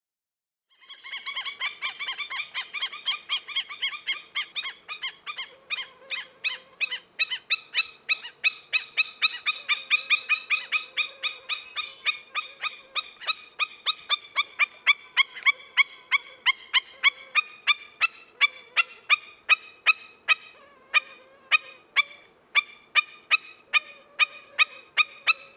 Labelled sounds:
Black-necked Stilt (Himantopus mexicanus)
- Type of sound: call
- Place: National Key Deer Refuge, No Name Key, Monroe Co., Florida, United States
- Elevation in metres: 0
- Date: 2014-05-25 09:01
- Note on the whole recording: along the shore one of pair approached me and called